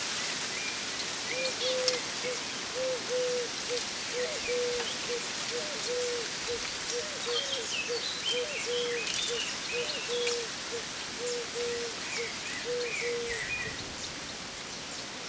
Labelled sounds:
Eurasian Collared Dove (Streptopelia decaocto)
- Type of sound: song
- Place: Santa Maria (near Tavira), Tavira, Faro, Portugal
- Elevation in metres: 10
- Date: 2019-05-10 17:57